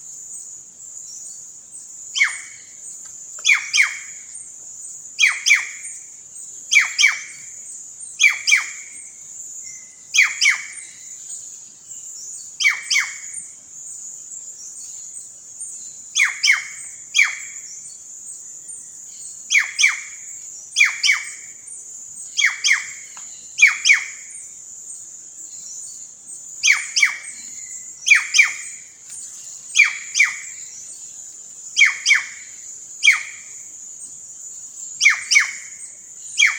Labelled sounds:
Black-chested Jay (Cyanocorax affinis)
- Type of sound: song